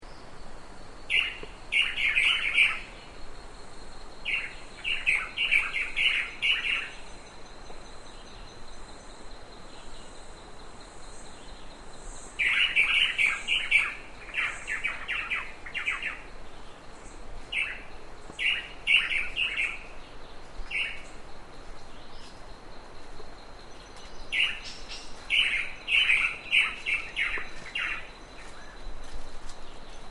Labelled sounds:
Blue Manakin (Chiroxiphia caudata)
- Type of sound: call
- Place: Reserva Ecológica de Guapi Açu (REGUA), RJ, Brazil
- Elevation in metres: 30
- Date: 2011-11-25 10:54
- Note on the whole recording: Extended cut of 'conversation' between a pair or more of unseen birds. Recorded from the Green Trail that heads into the higher hills of the reserve